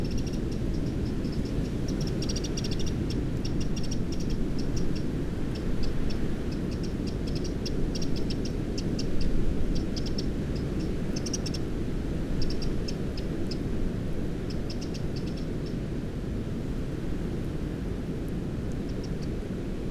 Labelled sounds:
Eurasian Wren (Troglodytes troglodytes)
- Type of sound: call
- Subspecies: troglodytes
- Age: adult
- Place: Ryedale District (near Helperthorpe), North Yorkshire, England, United Kingdom
- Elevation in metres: 130
- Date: 2022-04-07 07:05
- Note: Wren call ... not edited ... background noise